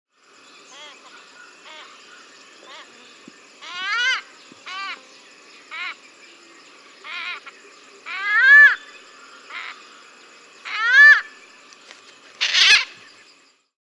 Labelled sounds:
Malabar Grey Hornbill (Ocyceros griseus)
- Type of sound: call
- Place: Idamalayer Dam Road, Idukki County, Kerala, India
- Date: 2017-04-10 7:30